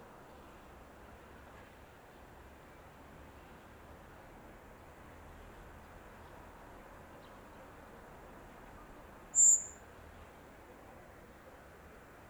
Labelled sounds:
Grey-backed Thrush (Turdus hortulorum)
- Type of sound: call